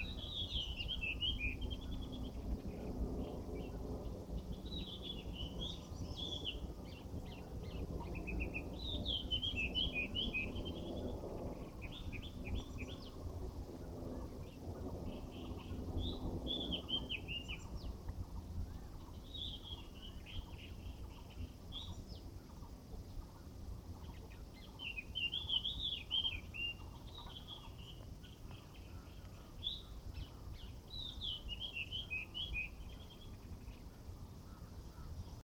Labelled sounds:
Spiny Babbler (Turdoides nipalensis)
- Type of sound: song